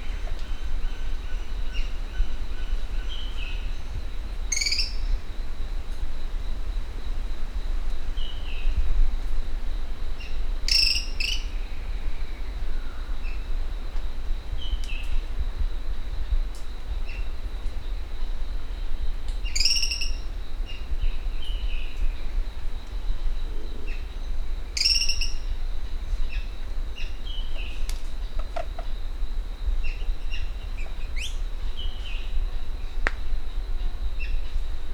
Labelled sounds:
Drab-breasted Bamboo Tyrant (Hemitriccus diops)
- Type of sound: song